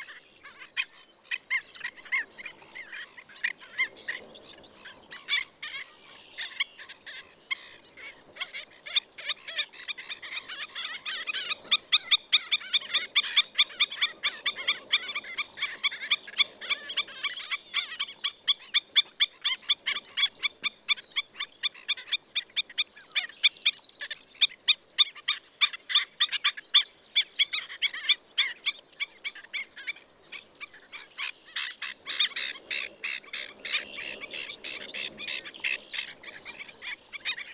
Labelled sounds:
Black-necked Stilt (Himantopus mexicanus)